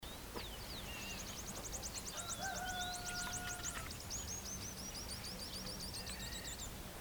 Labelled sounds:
Grassland Yellow Finch (Sicalis luteola)
- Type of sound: song
- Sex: male
- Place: Wetland Batuco, Batuco, Región Metropolitana, Chile
- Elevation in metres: 500
- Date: 2013-08-19 13:30